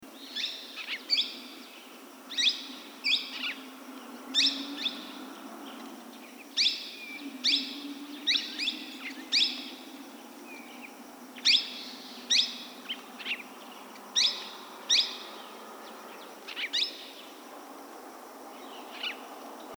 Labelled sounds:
Plum-headed Parakeet (Psittacula cyanocephala)
- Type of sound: flight call
- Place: Melghat Tiger Reserve, Maharashtra, India
- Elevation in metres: 650
- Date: 2013-01-31 16:30